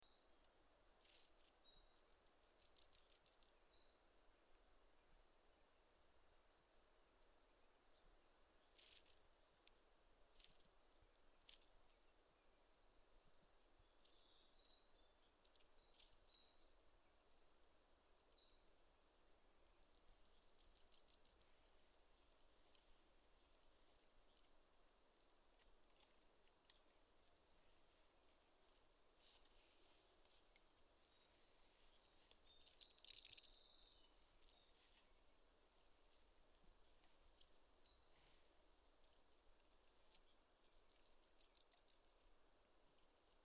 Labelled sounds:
Blackpoll Warbler (Setophaga striata)
- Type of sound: song
- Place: Saddleback Mountain, Franklin Co., Maine, United States
- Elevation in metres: 730
- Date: 2011-05-31 07:20